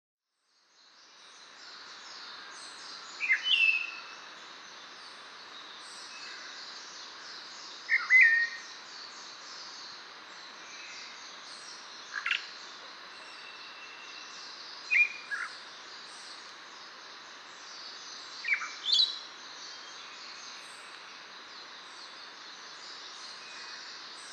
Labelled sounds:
Amami Thrush (Zoothera major)
- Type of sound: song
- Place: Amami forest, south-east part of Amami, Japan
- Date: 2015-05-30 6:00